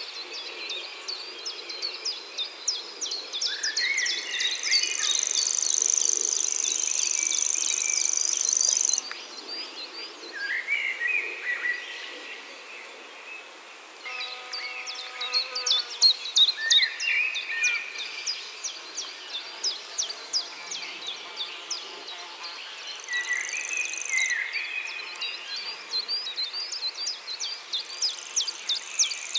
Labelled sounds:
Common Grasshopper Warbler (Locustella naevia)
- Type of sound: song